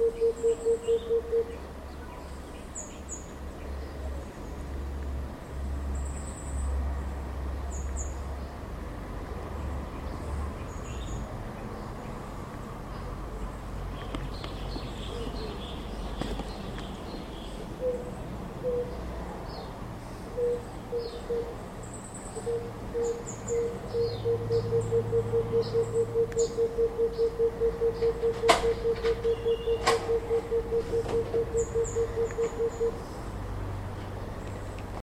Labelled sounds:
Tambourine Dove (Turtur tympanistria)
- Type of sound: song